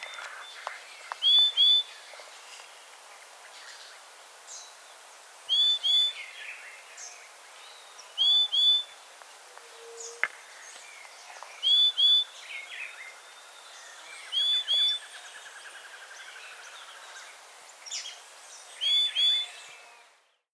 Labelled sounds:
Velvet-fronted Euphonia (Euphonia concinna)
- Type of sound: call
- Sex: female
- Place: Mana Dulce, Cundinamarca, Colombia
- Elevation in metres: 380
- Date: 2020-03-04 07:00